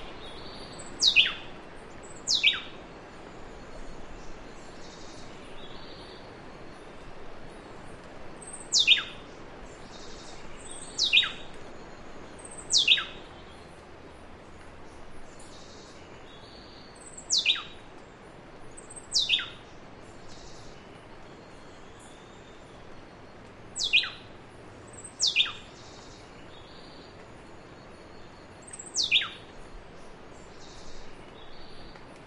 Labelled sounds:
Bay Wren (Cantorchilus nigricapillus)
- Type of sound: call